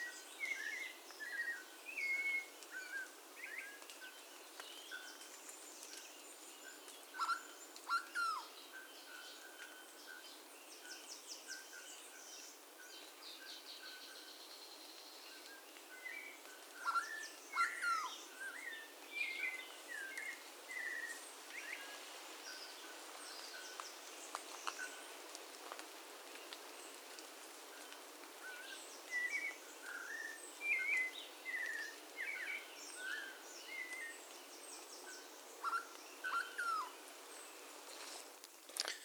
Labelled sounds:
Hooded Berryeater (Carpornis cucullata)
- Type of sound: song